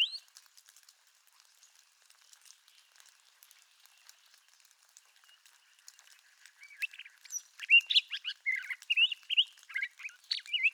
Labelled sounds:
Curve-billed Thrasher (Toxostoma curvirostre)
- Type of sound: song